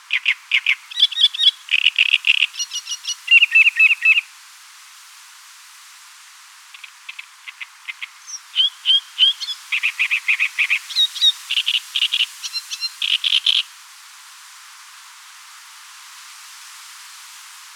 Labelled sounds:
Great Reed Warbler (Acrocephalus arundinaceus)
- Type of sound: song